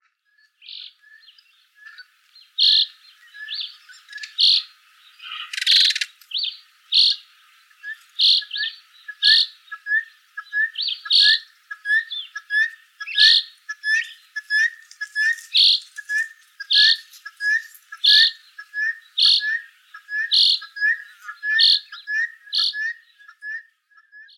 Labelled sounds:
Cape Sparrow (Passer melanurus)
- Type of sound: call, hatchling or nestling
- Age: nestling
- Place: Emthanjeni Local Municipality, Bo-Karoo, Northern Cape, South Africa
- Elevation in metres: 1300
- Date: 2020-10-16 06:30
- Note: Bird calling from nest near homestead on Karoo farm